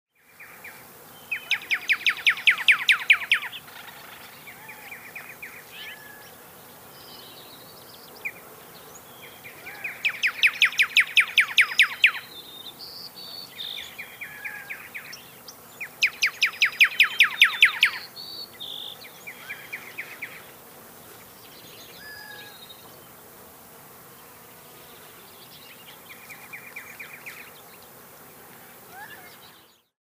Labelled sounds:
Pyrrhuloxia (Cardinalis sinuatus)
- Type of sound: call, song
- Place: bird feeders on Foothills Road, Portal, Arizona, United States
- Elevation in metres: 1400
- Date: 2015-05-01 12:11